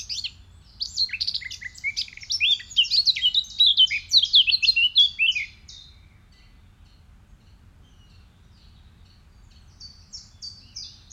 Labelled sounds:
Eurasian Blackcap (Sylvia atricapilla)
- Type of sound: song